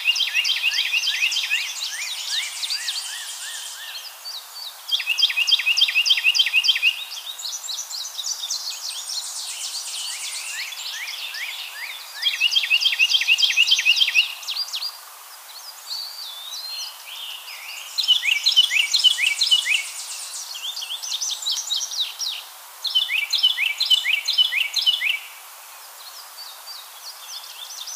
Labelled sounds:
Carolina Wren (Thryothorus ludovicianus)
- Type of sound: song